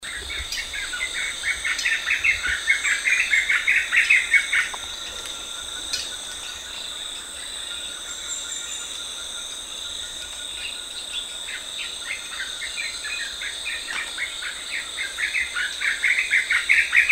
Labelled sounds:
Yellow-whiskered Greenbul (Eurillas latirostris)
- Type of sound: song
- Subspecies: latirostris
- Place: Korup National Park, Cameroon
- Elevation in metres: 100
- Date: 2012-03-30